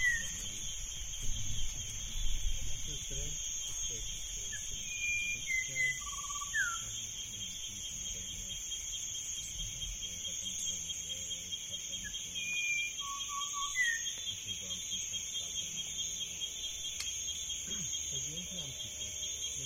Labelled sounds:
Antioquia Wren (Thryophilus sernai)
- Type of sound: song